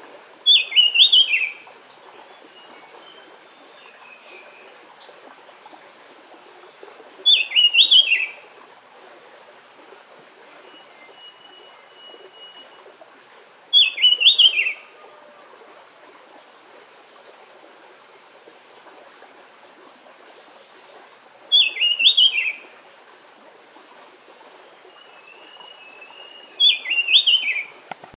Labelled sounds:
Dusky Fulvetta (Schoeniparus brunneus)
- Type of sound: song